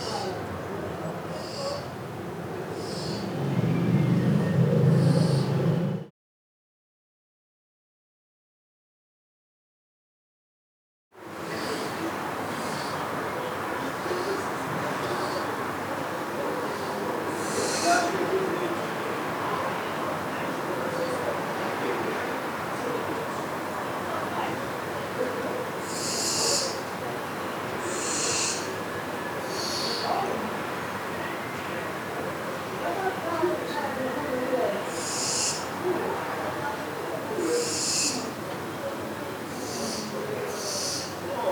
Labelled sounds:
Western Barn Owl (Tyto alba)